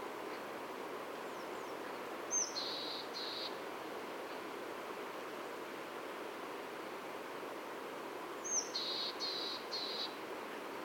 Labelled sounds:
Grey-headed Chickadee (Poecile cinctus)
- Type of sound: call